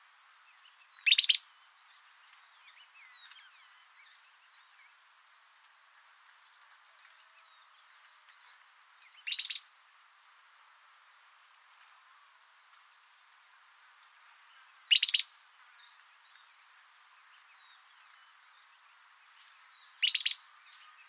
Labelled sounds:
Tawny-crowned Pygmy Tyrant (Euscarthmus meloryphus)
- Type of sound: call
- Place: Provincia de Sánchez Carrión, La Libertad, Peru
- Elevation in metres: 3100
- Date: 2015-06-16 10:00